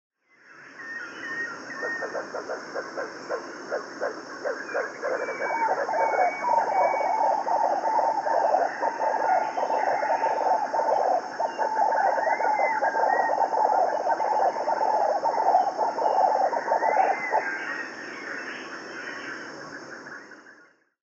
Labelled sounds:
Ross's Turaco (Tauraco rossae)
- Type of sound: song
- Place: Mad Man's crossing, Jimbe drainage, North-western province, Zambia
- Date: 2019-09-22 05:45